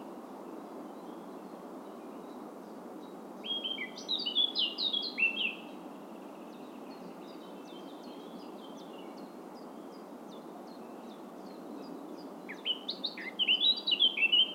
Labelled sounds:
Eurasian Blackcap (Sylvia atricapilla)
- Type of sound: song